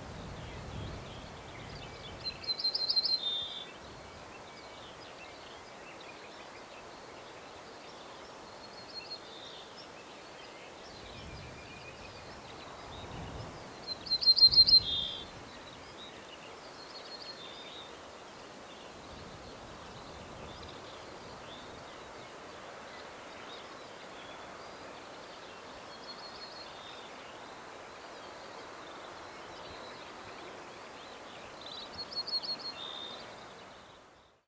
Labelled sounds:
Ortolan Bunting (Emberiza hortulana)